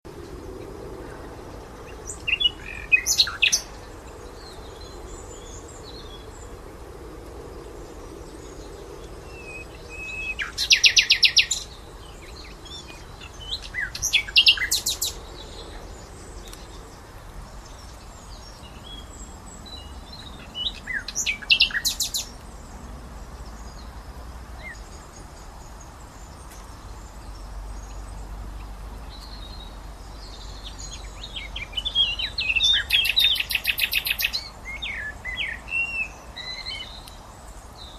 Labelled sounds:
Common Nightingale (Luscinia megarhynchos)
- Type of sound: song
- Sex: male
- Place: Sete Fontes, São Victor (near Braga) Braga, Portugal
- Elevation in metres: 220
- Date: 2018-05-07 11:29